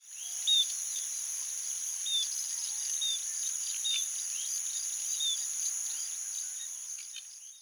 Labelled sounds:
Chestnut Munia (Lonchura atricapilla)
- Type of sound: call
- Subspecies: deignani
- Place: Nong Khamsen wetland, Vientiane Prefecture, Laos
- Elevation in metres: 170
- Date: 2020-03-29 07:45
- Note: Calls by a single bird in flight